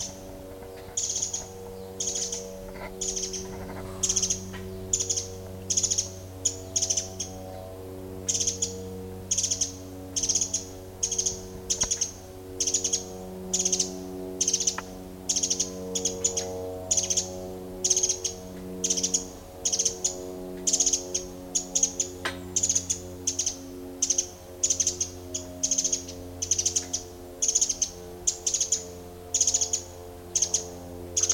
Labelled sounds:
Pacific Wren (Troglodytes pacificus)
- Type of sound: call
- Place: Partrick, Napa County, California, United States
- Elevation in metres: 200
- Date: 2017-02-25 07:30